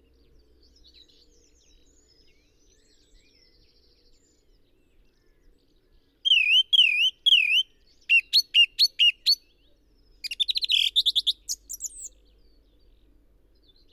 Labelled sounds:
Song Thrush (Turdus philomelos)
- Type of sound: song